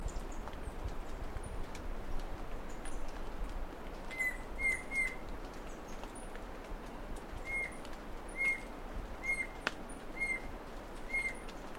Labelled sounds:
White-bellied Antpitta (Grallaria hypoleuca)
- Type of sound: song - call - song
- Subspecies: castanea
- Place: Reserva Comunitaria San Andres, Ecuador
- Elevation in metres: 1800
- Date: 2012-05-17
- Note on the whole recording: first the song followed for a long call, then the known song continues for long time